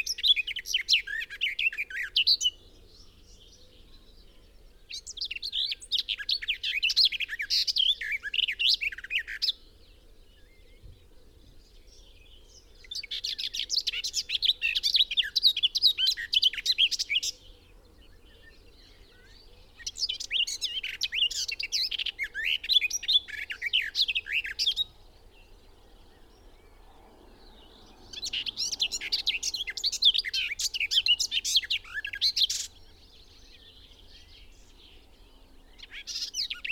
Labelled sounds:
Garden Warbler (Sylvia borin)
- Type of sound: song